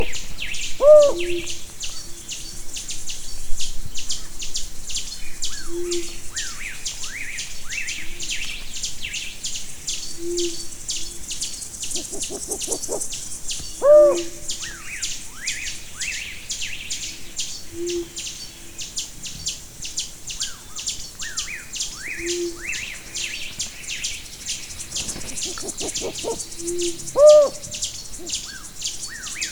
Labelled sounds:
Rufous-banded Owl (Strix albitarsis)
- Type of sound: song
- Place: Apa-Apa, La Paz, BO, Bolivia
- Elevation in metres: 2400
- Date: 2005-04-12 05:42
- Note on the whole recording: Habitat: Cloudforest. Weather: Clearish, drizzle later. Perch height: 10m. Distance to observer: 20m. Id-ed by: Voice. Sex of main vocalizer: ?. Number vocalizing: 1